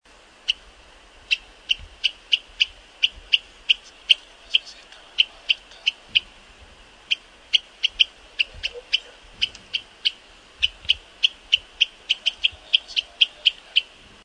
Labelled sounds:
Two-banded Warbler (Myiothlypis bivittata)
- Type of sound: call
- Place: Parque Nacional Calilegua, Ledesma, Jujuy, Argentina
- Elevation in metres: 1500
- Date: 1983-09-06 13:00